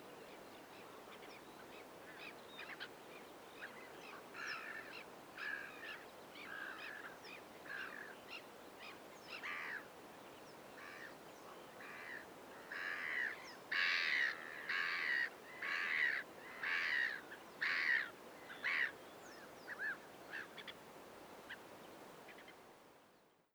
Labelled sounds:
Black-headed Gull (Chroicocephalus ridibundus)
- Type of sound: flight call